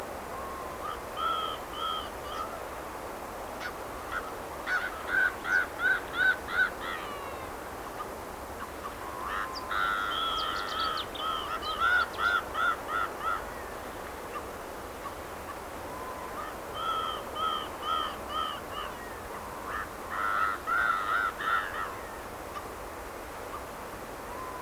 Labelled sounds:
Slender-billed Gull (Chroicocephalus genei)
- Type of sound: call, song
- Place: Arrondissement d'Arles (near Arles), Bouches-du-Rhone, Provence-Alpes-Côte d'Azur, France
- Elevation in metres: 0
- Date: 2022-04-05 06:00